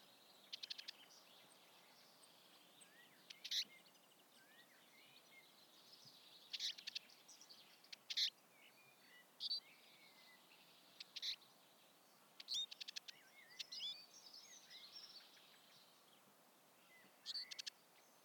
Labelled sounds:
Eurasian Siskin (Spinus spinus)